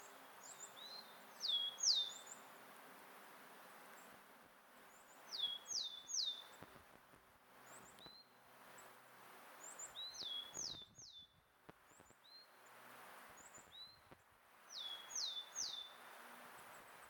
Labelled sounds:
Willow Tit (Poecile montanus)
- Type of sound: song
- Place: Bellefontaine, Jura, Bourgogne-Franche-Comté, France
- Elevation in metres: 1200
- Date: 2023-04-08 12:00
- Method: in the hand